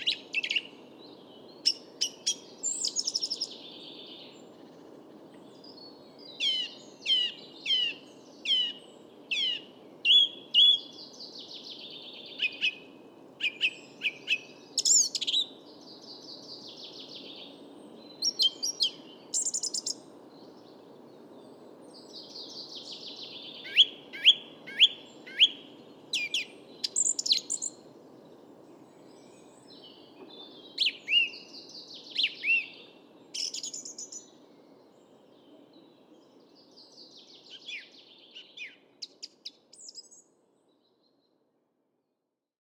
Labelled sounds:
Song Thrush (Turdus philomelos)
- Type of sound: song